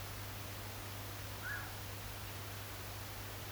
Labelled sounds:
Black-crowned Night Heron (Nycticorax nycticorax)
- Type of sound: nocturnal flight call
- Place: Waltenheim, Haut-Rhin, Grand Est, France
- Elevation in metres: 280
- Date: 2020-04-27 00:55